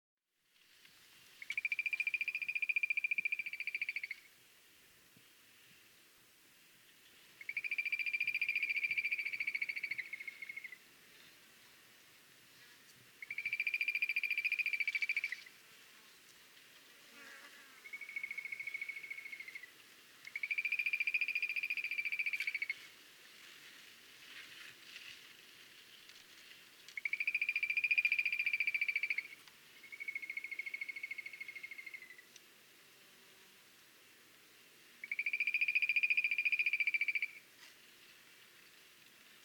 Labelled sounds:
Olive-crowned Crescentchest (Melanopareia maximiliani)
- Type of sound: song
- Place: Pampa de Achala, Córdoba, Argentina
- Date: 2013-10-26 12:00